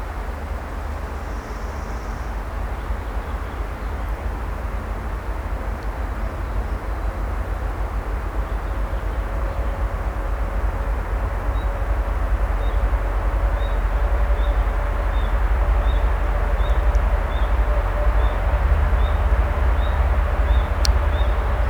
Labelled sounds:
Red-breasted Flycatcher (Ficedula parva)
- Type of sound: song